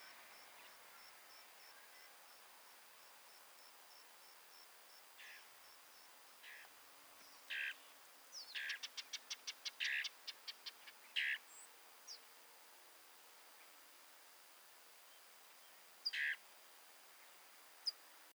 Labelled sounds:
Grey Thrasher (Toxostoma cinereum)